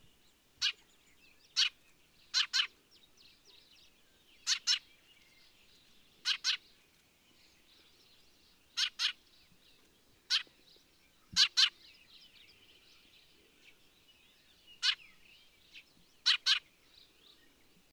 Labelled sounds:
Eurasian Tree Sparrow (Passer montanus)